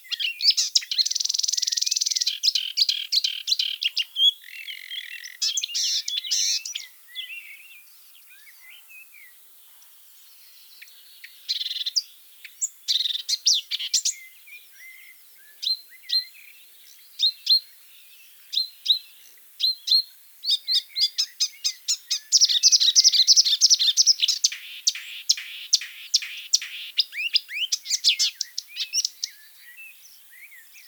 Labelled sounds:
Marsh Warbler (Acrocephalus palustris)
- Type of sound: song